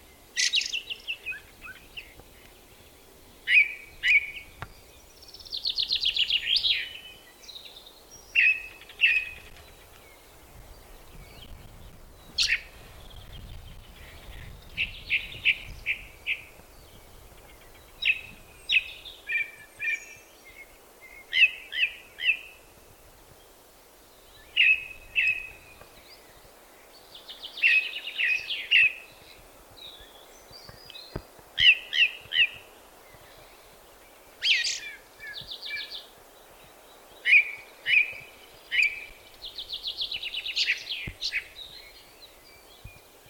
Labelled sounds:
Ring Ouzel (Turdus torquatus)
- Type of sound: song